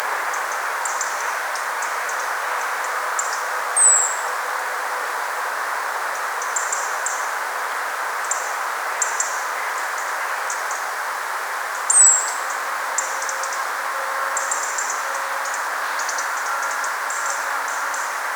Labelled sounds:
European Robin (Erithacus rubecula)
- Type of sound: "triangular" call, call
- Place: Parc de Saint-Cloud (near Saint-Cloud), Hauts-de-Seine, Île-de-France, France
- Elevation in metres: 130
- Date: 2019-08-30 01:00